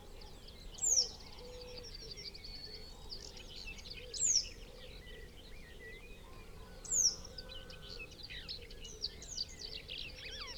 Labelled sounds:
Western Yellow Wagtail (Motacilla flava)
- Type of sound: call, flight call, song
- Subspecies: flavissima
- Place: Ryedale District, (near Helperthorpe), North Yorkshire, England, United Kingdom
- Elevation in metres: 80
- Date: 2019-05-12 06:41